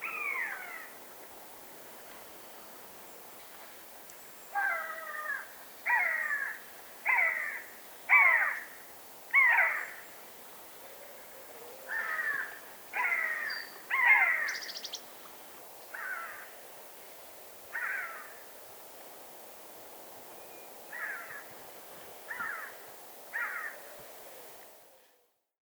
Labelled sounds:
Common Buzzard (Buteo buteo)
- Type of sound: call